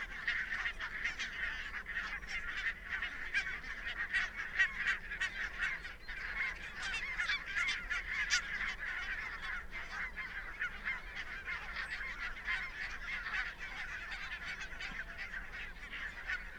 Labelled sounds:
Barnacle Goose (Branta leucopsis)